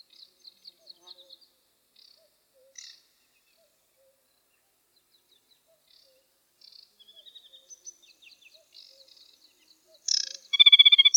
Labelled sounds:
Aquatic Warbler (Acrocephalus paludicola)
- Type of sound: song